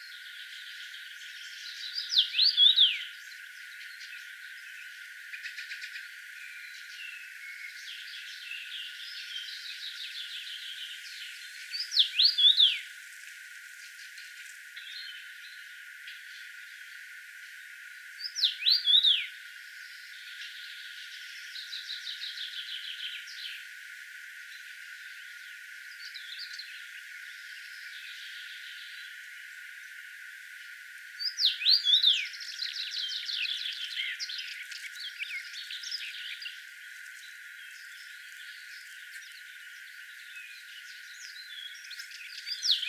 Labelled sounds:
Common Rosefinch (Carpodacus erythrinus)
- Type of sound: song